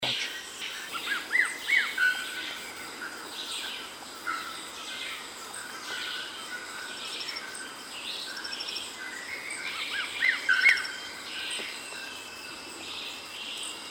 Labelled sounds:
Greyish Mourner (Rhytipterna simplex)
- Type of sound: call, song
- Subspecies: simplex
- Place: Ubatuba, SP. Folha Seca, Brazil
- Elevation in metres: 10
- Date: 2001-09-09 08:51
- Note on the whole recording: humid forest on foothills of the Serra do Mar - two-note call at end